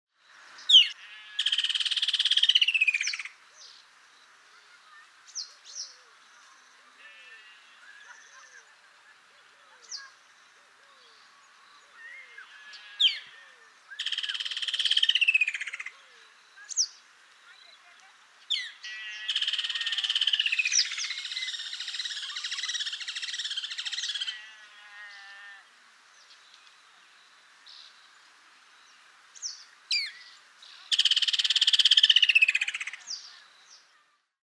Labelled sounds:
Woodland Kingfisher (Halcyon senegalensis)
- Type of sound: song
- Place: Lake Ziway, Ethiopia
- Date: 2015-12-07 16:30